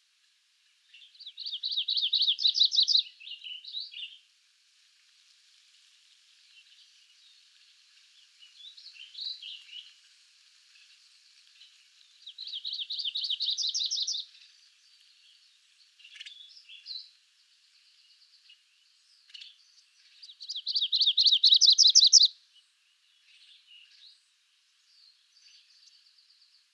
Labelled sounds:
Audubon's Warbler (Setophaga auduboni)
- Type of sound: song